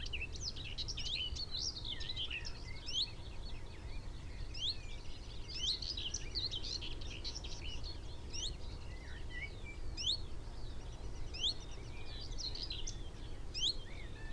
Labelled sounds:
Common Chiffchaff (Phylloscopus collybita)
- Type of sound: call